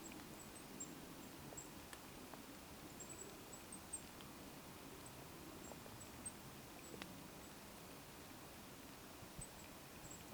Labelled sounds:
Goldcrest (Regulus regulus)
- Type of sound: call